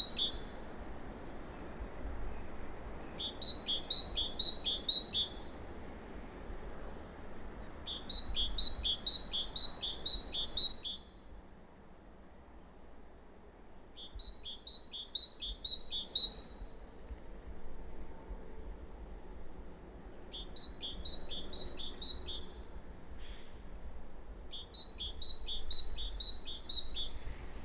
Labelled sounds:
Great Tit (Parus major)
- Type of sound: song